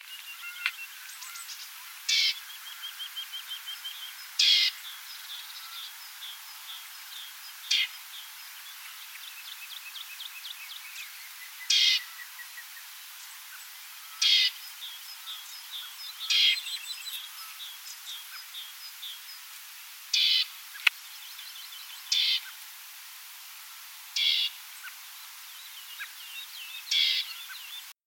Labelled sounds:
Dartford Warbler (Curruca undata)
- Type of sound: alarm call, call
- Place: Thursley Common NNR, United Kingdom
- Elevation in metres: 60
- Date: 2020-03-06 07:00